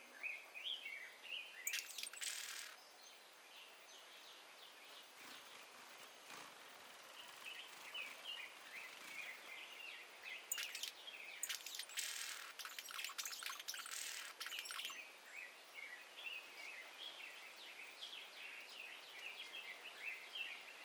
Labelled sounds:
Blue-throated Mountaingem (Lampornis clemenciae)
- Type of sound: song